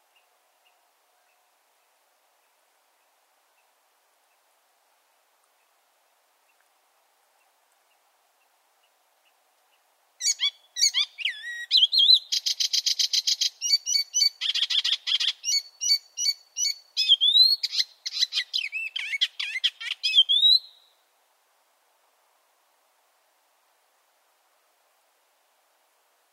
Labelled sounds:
Icterine Warbler (Hippolais icterina)
- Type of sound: song